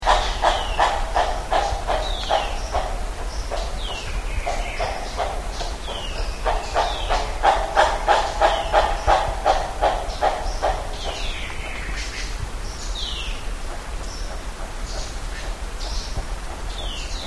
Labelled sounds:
Rusty-margined Guan (Penelope superciliaris)
- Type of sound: alarm call
- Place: Las Gamas, Noel Kempff Mercado NP, Santa Cruz, Bolivia
- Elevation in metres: 500
- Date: 1993-04-20 9:00